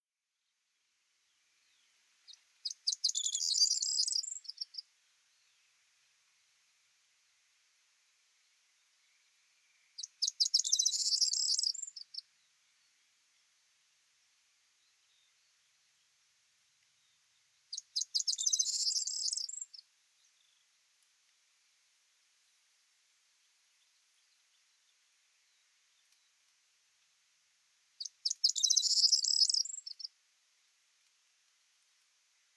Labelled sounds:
Corn Bunting (Emberiza calandra)
- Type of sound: song
- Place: Wetteraukreis (near Reichelsheim (Wetterau)), Darmstadt, Hessen, Germany
- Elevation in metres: 120
- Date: 2020-05-10 16:00